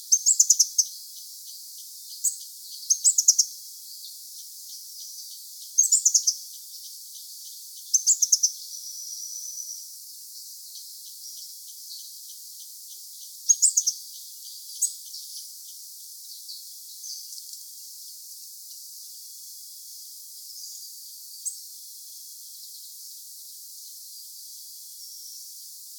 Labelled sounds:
African Dusky Flycatcher (Muscicapa adusta)
- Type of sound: call, song
- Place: Agoro Agu Forest Reserve, Lamwo, Northern Region, Uganda
- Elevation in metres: 1900
- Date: 2016-08-09 06:45